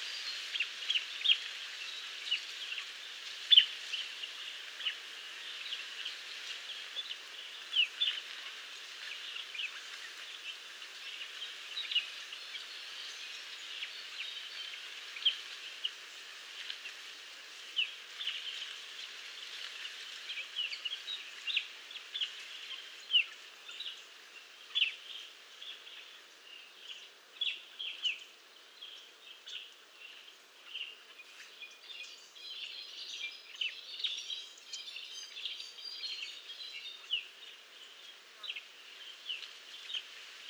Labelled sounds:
Grey Silky-flycatcher (Ptiliogonys cinereus)
- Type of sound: call